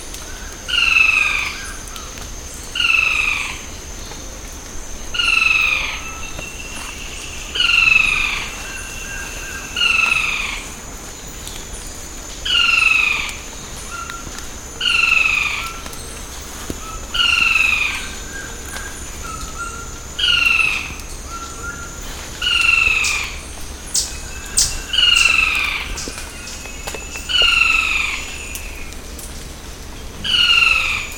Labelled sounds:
Chestnut-crowned Foliage-gleaner (Automolus rufipileatus)
- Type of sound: song
- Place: Cristalino Jungle Lodge, MT, Brazil
- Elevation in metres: 260
- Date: 2018-07-16 08:44
- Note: Cacau Trail